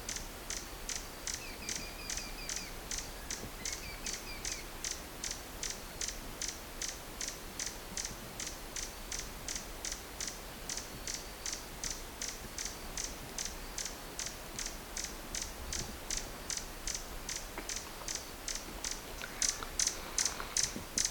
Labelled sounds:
White-bellied Hummingbird (Elliotomyia chionogaster)
- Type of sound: call